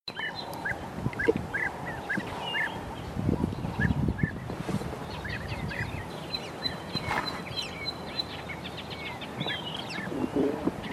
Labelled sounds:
European Bee-eater (Merops apiaster)
- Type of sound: call
- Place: Cradock, Stormberg District, Eastern Cape, South Africa
- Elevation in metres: 1000
- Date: 2016-10-08 16:00
- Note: About 3 bee-eaters seen flying around and calling in an area with Acacia Karoo trees in the Karoo